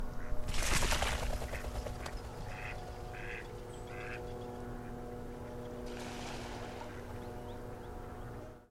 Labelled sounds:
Mallard (Anas platyrhynchos)
- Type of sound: call
- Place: Moose Lake Alberta, Canada
- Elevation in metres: 550
- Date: 2017-05-22 21:11
- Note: Pair of Mallard that flushed from approx. 10 meters away. Modifications: None